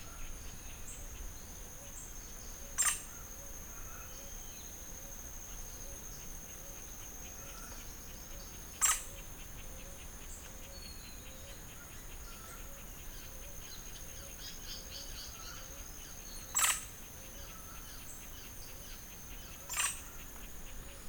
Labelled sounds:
Crimson-crested Woodpecker (Campephilus melanoleucos)
- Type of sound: song